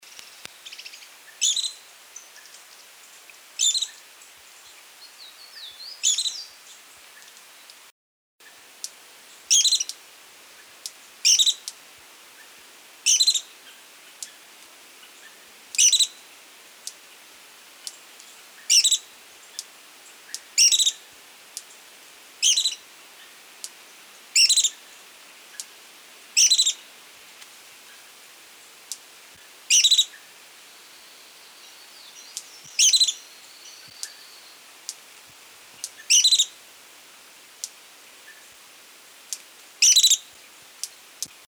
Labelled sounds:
Serra do Mar Tyrannulet (Phylloscartes difficilis)
- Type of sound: song
- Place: Itatiaia National Park. Agulhas Negras road, Brazil
- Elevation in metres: 2100
- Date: 1997-06-19 09:22